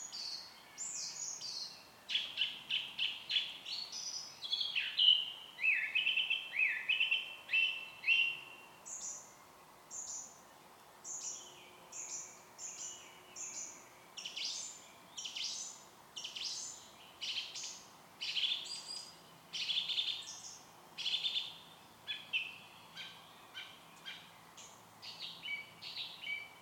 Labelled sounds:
Song Thrush (Turdus philomelos)
- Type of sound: song